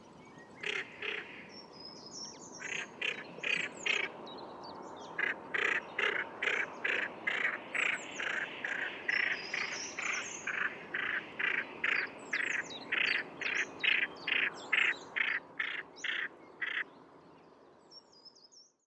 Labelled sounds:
Common Pochard (Aythya ferina)
- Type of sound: flight call
- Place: Arrondissement de Montbard (near Époisses), Côte-d'Or, Bourgogne-Franche-Comté, France
- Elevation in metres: 240
- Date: 2022-04-13 08:30
- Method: in the hand